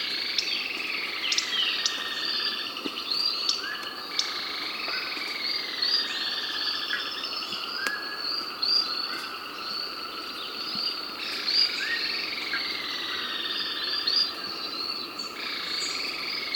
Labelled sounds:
Rufous-breasted Leaftosser (Sclerurus scansor)
- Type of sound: song